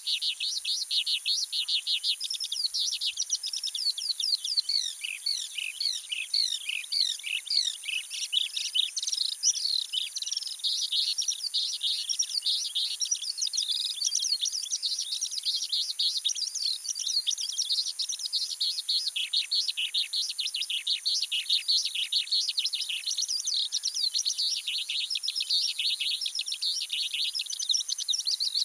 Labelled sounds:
Oriental Skylark (Alauda gulgula)
- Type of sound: song